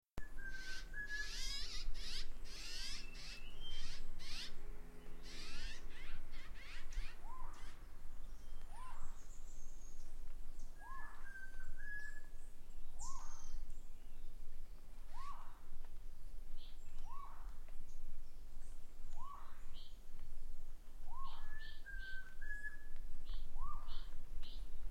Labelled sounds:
Turquoise Jay (Cyanolyca turcosa)
- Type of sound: begging call
- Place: Ecuador Guacamayos Ridge trail, Ecuador
- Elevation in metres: 2300
- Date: 2009-10-28 06:53